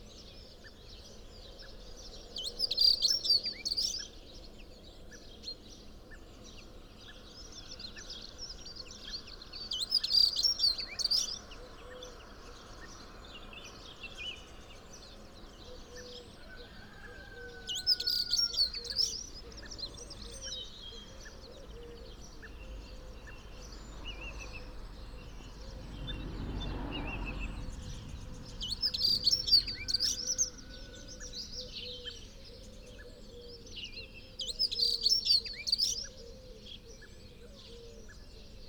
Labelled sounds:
Dunnock (Prunella modularis)
- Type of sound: song
- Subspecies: occidentalis
- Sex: male
- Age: adult
- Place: Ryedale District, (near Helperthorpe), North Yorkshire, England, United Kingdom
- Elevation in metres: 80
- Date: 2021-02-27 06:23
- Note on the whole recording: Dunnock song ... dpa 4060s in parabolic to MixPre 3 ... not edited ... background noise